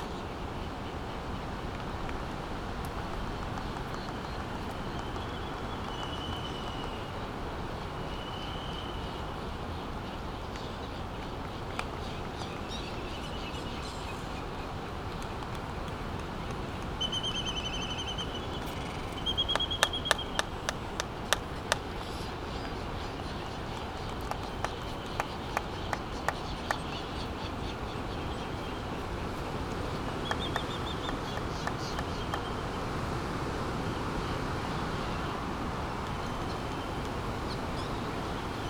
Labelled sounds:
Laysan Albatross (Phoebastria immutabilis)
- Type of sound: display